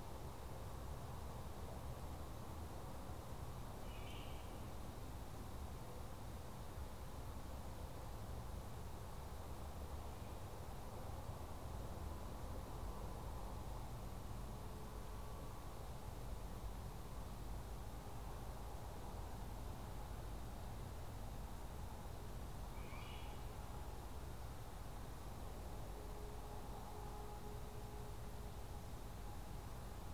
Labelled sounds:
Great Horned Owl (Bubo virginianus)